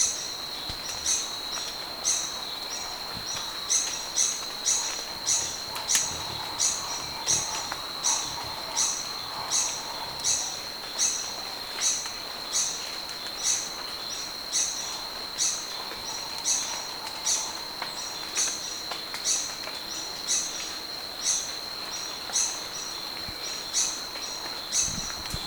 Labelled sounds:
Green Hermit (Phaethornis guy)
- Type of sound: song